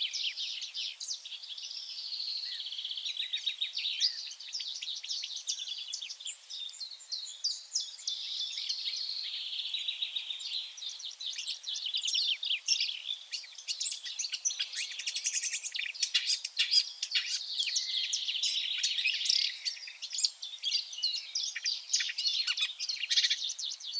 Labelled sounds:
Marsh Warbler (Acrocephalus palustris)